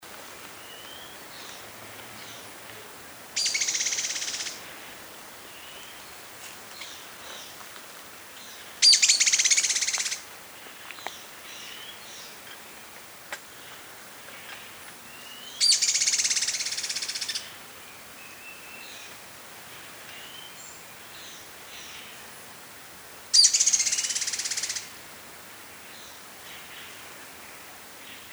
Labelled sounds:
Ochre-rumped Antbird (Drymophila ochropyga)
- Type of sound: call
- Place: Itatiaia National Park. Três Picos trail, Brazil
- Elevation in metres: 2300
- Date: 1998-06-27 07:48